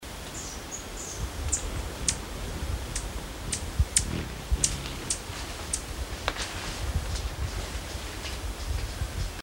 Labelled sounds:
Green-fronted Lancebill (Doryfera ludovicae)
- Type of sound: call
- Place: Zamora-Chinchipe: above 'Cabañas Yankuam' 2 km S Las Orchideas, Nangaritza Valley, Ecuador
- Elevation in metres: 1520
- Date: 2008-02-12 07:30